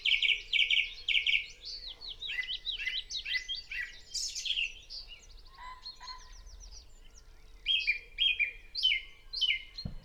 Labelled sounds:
Song Thrush (Turdus philomelos)
- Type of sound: song